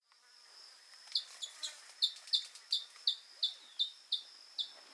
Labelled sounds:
Malagasy Green Sunbird (Cinnyris notatus)
- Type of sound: call
- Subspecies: voeltzkowi
- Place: Fomboni, Mwali, Comoros
- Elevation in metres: 460
- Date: 2012-11-11 08:30